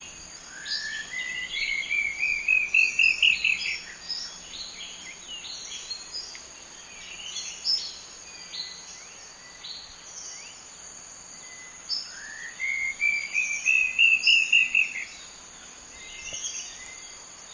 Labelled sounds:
Square-tailed Drongo-Cuckoo (Surniculus lugubris)
- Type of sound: song
- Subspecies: lugubris
- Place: Carita, West Java, Indonesia
- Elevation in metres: 240
- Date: 2014-09-26 08:00